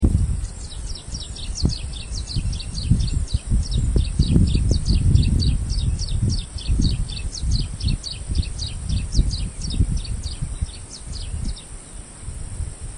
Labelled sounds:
Long-tailed Reed Finch (Donacospiza albifrons)
- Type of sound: song
- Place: Banhado do Maçarico, Rio Grande, Rio Grande do Sul, Brazil
- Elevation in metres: 10
- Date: 2011-10-16 10:00
- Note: After playback; in wet grassland bordering wetland